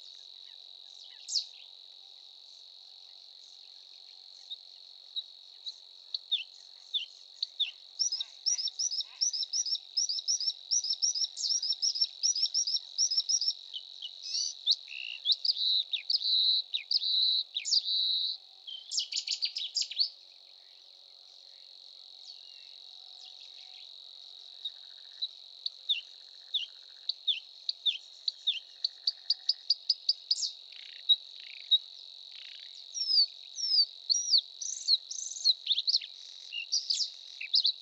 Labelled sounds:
Bluethroat (Luscinia svecica)
- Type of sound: song